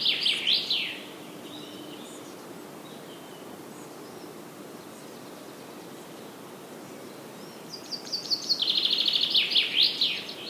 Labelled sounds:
Common Chaffinch (Fringilla coelebs)
- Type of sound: song